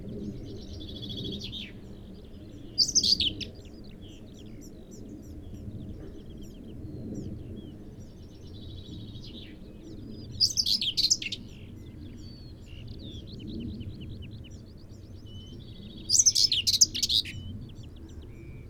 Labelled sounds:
Common Whitethroat (Curruca communis)
- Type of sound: song
- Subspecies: communis
- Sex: male
- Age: adult
- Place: Ryedale District (near West Lutton), North Yorkshire, England, United Kingdom
- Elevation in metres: 90
- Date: 2022-05-11 06:18